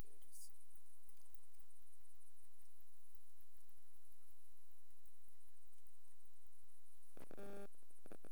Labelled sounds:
Eurasian Serotine (Eptesicus serotinus)
- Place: Karlstad, Karlstad, Varmland County, Sweden
- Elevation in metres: 90
- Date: 2023-07-05 23:15
- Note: Not certain if it is a serotine bat. The distance between the calls varies a lot but also fits serotine bat, as well as the power spectrum. Slight tendency towards Enil, but I want to make sure nothing slips through